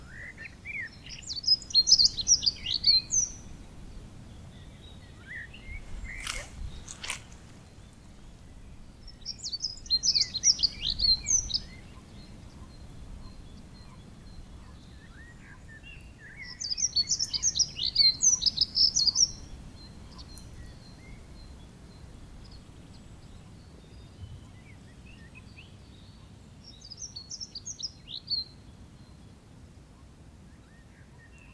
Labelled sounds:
Dunnock (Prunella modularis)
- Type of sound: song
- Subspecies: modularis
- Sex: male
- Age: adult
- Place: Gmina Leszno (near Zaborówek), Powiat warszawski zachodni, Mazowieckie, Poland
- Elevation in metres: 90
- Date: 2021-04-09 09:00